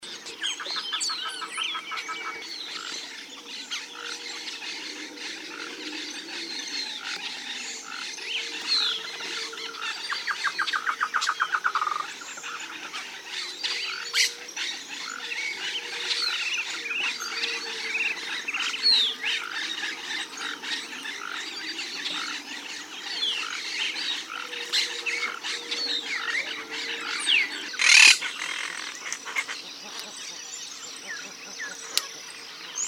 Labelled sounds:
Chotoy Spinetail (Schoeniophylax phryganophilus)
- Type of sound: song
- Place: Fazenda Santa Tereza, Rio Pixaim, Mato Grosso, Brazil
- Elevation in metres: 110
- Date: 2000-09-19 05:49
- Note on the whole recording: farmland in cerrado